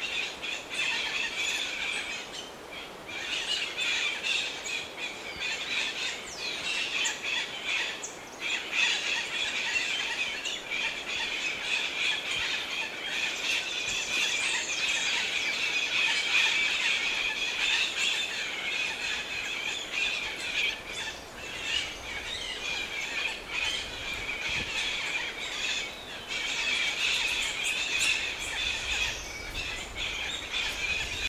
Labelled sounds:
Golden-plumed Parakeet (Leptosittaca branickii)
- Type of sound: song